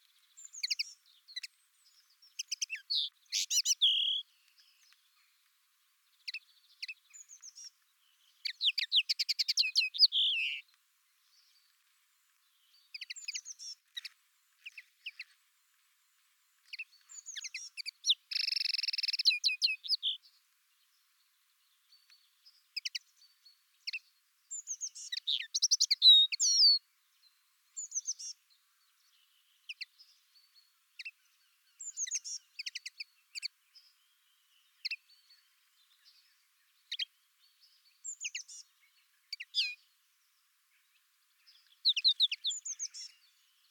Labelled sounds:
Common Linnet (Linaria cannabina)
- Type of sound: song
- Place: Häggholmen, Västmanland, Sweden
- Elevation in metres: 10
- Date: 2015-04-22 06:39
- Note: Song from a bird in a tree at the edge of a field. Heavily filtered to get rid of low noise